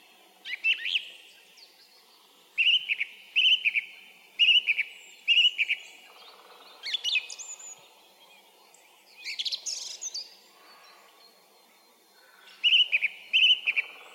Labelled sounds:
Song Thrush (Turdus philomelos)
- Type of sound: call